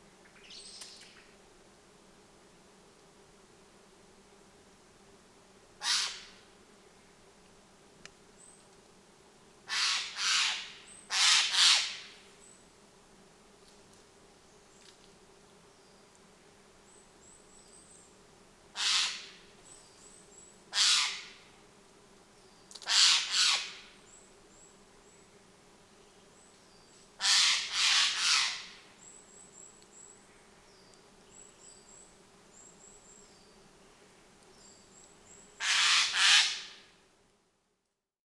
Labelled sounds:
Eurasian Jay (Garrulus glandarius)
- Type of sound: call